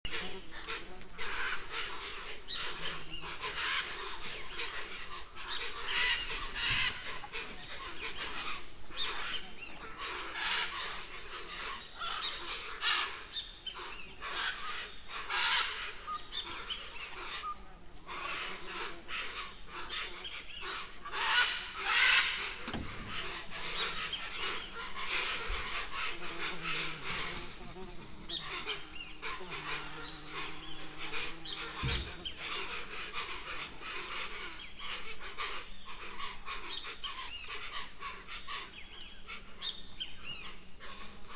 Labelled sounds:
Hoatzin (Opisthocomus hoazin)
- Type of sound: call
- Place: Inírida, Guainía, Colombia
- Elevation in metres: 90
- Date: 2017-02-15 15:30
- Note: Group of 50+ individuals disturbed by our boat